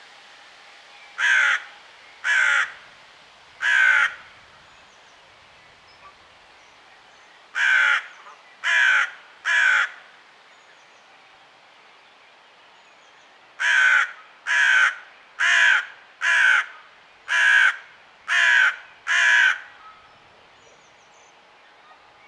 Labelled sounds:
Carrion Crow (Corvus corone)
- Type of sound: alarm call
- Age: adult
- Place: Kreisfreie Stadt Frankfurt am Main (near Frankfurt am Main), Darmstadt, Hessen, Germany
- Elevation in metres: 120
- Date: 2021-05-25 05:00